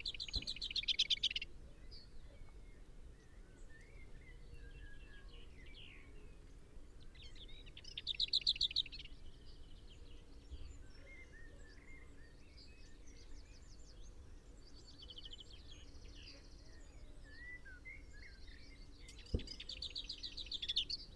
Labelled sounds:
Lesser Whitethroat (Curruca curruca)